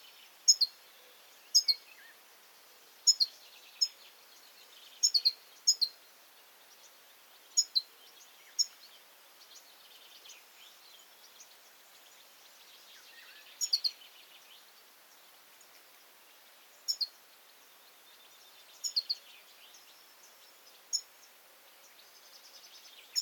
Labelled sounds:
European Goldfinch (Carduelis carduelis)